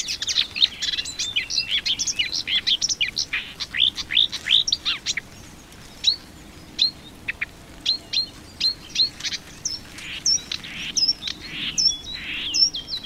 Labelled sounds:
Marsh Warbler (Acrocephalus palustris)
- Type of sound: song